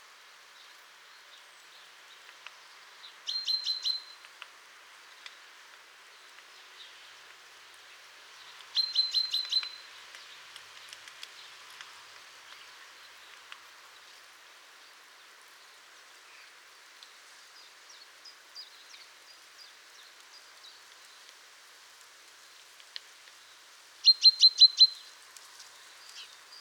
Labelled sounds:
Great Tit (Parus major)